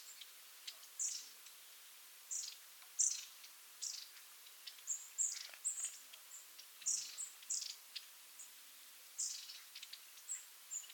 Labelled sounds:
Long-tailed Tit (Aegithalos caudatus)
- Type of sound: call